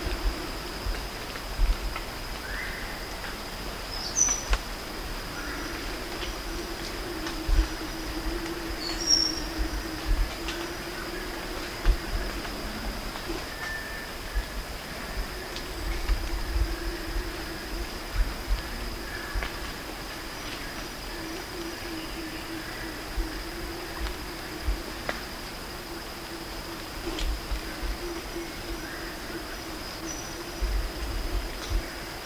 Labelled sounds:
Cinnamon-chested Flycatcher (Ficedula buruensis)
- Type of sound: call